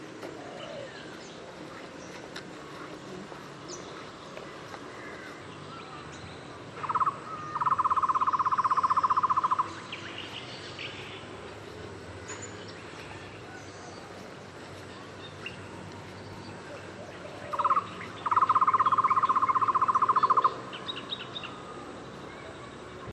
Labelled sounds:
Flame-fronted Barbet (Psilopogon armillaris)
- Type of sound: song